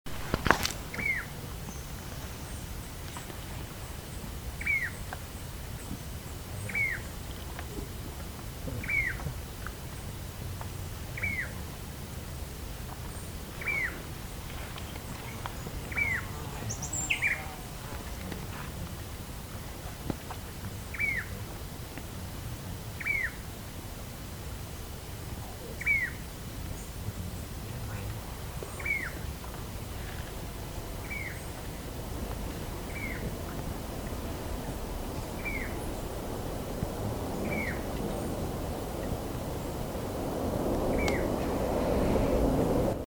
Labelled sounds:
Grey-breasted Wood Wren (Henicorhina leucophrys)
- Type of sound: song
- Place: Parque Nacional Natural Chingaza, Cundinamarca, Colombia
- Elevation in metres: 2900
- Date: 2012-08-01 06:57